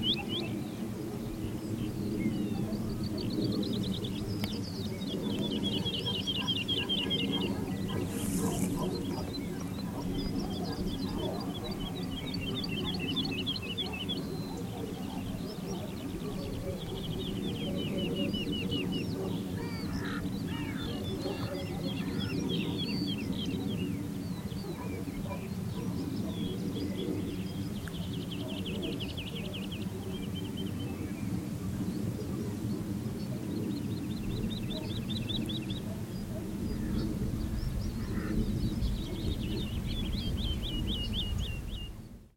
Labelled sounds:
Woodlark (Lullula arborea)
- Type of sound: song